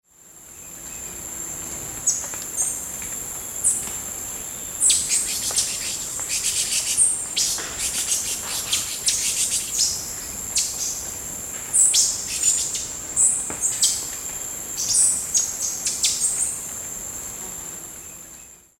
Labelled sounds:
Tawny-crested Tanager (Tachyphonus delatrii)
- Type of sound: begging call, call
- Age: adult, juvenile
- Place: Esmeraldas: Playa de Oro, village and vicinity, Río Santiago, Ecuador
- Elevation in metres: 260
- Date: 2000-04-02